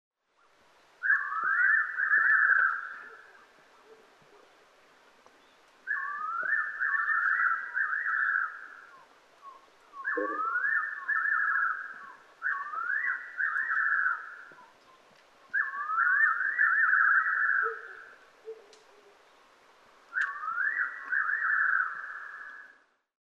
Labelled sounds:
Fiery-necked Nightjar (Caprimulgus pectoralis)
- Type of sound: song
- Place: Mutinondo Wilderness area, Northern Province, Zambia
- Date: 2016-09-13 05:15